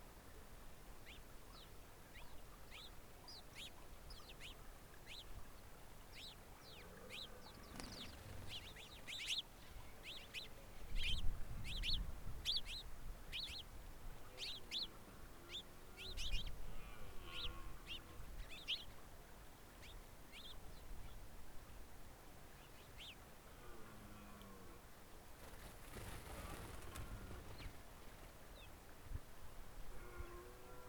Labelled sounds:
House Sparrow (Passer domesticus)
- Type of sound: call